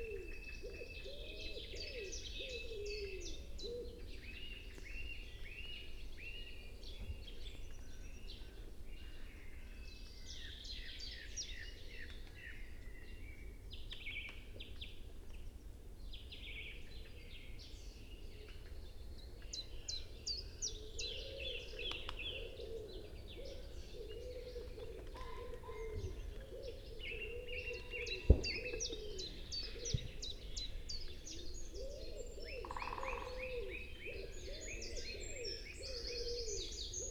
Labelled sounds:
Common Chiffchaff (Phylloscopus collybita)
- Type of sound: song